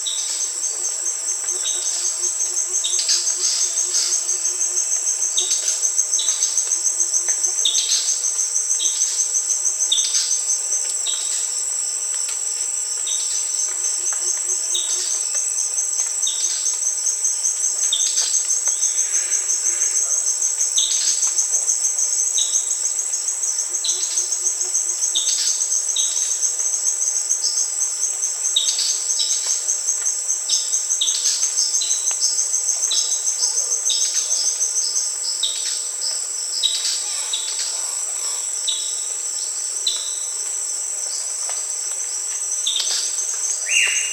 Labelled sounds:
Riverside Wren (Cantorchilus semibadius)
- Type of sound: call?